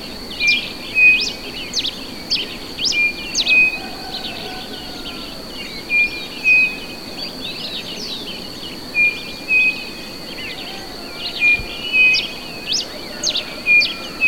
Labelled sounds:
Striped Cuckoo (Tapera naevia)
- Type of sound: call